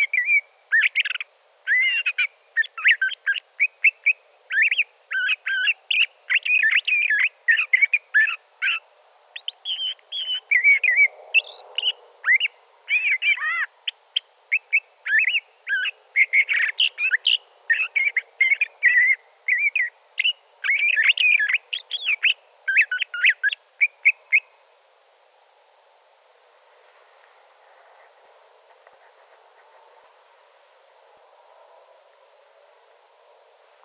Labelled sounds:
LeConte's Thrasher (Toxostoma lecontei)
- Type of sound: song